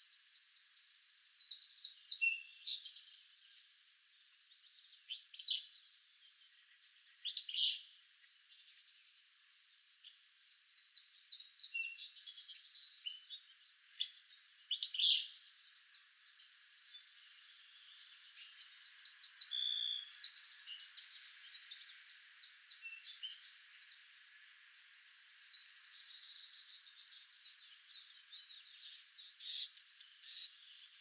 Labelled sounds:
Willow Flycatcher (Empidonax traillii)
- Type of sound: song